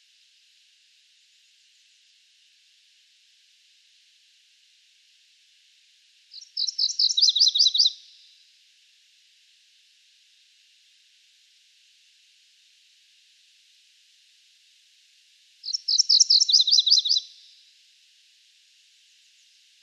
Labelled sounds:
MacGillivray's Warbler (Geothlypis tolmiei)
- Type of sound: song